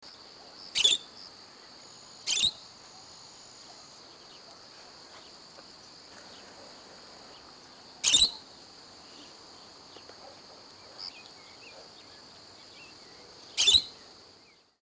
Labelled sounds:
Rosy-faced Lovebird (Agapornis roseicollis)
- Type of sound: call
- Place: Spello, Provincia di Perugia, Umbria, Italy
- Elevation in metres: 190
- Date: 2017-06-03 19:30
- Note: A feral\escaped bird of the lutino variety turned up just before my house.Rather suspicious,it probably called for a response from some conspecific